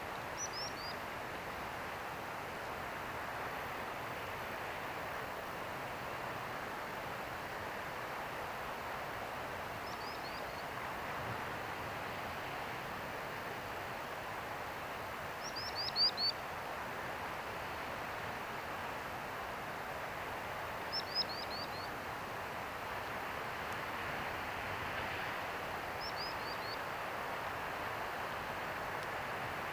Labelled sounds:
Common Sandpiper (Actitis hypoleucos)
- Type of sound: flight call, nocturnal flight call
- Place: Ouessant, Finistère, Bretagne, France
- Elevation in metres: 30
- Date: 2020-08-16 01:00